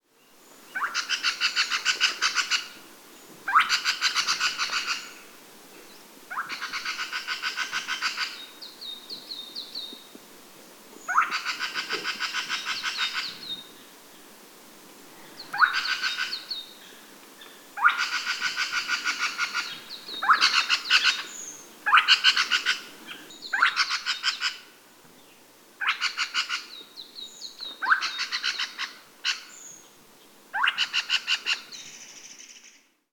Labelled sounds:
Rusty-cheeked Scimitar Babbler (Erythrogenys erythrogenys)
- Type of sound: call
- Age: adult
- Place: Pangoot, Nainital, Uttarakhand, India
- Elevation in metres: 2000
- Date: 2012-11-12 08:00